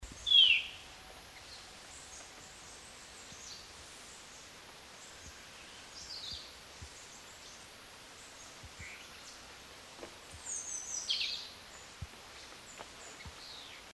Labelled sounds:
Black-throated Shrike-Tanager (Lanio aurantius)
- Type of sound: call?
- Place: Rio Bravo Research Area, Orange Walk Dist., Belize
- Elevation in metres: 100
- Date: 1994-03-05